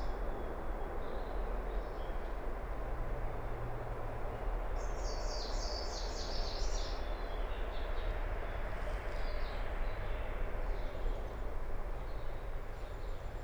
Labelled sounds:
Greenish Warbler (Phylloscopus trochiloides)
- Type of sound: song